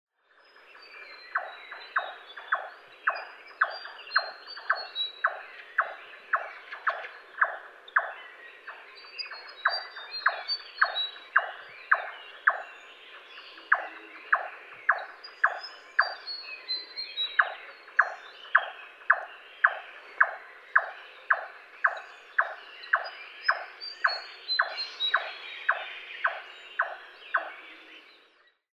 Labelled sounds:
Large-tailed Nightjar (Caprimulgus macrurus)
- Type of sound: song
- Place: Sattal, Nainital, Uttarakhand, India
- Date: 2019-04-15 05:15